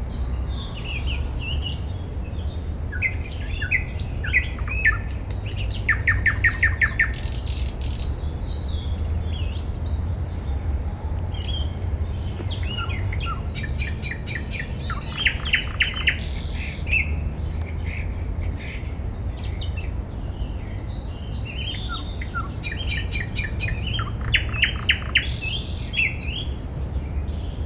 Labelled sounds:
Thrush Nightingale (Luscinia luscinia)
- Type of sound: song